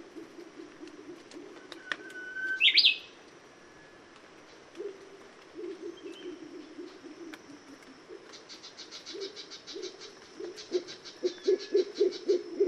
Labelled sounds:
Fiji Bush Warbler (Horornis ruficapilla)
- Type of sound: song